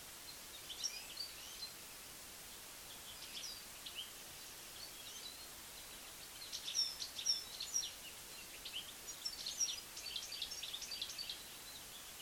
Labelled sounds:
European Goldfinch (Carduelis carduelis)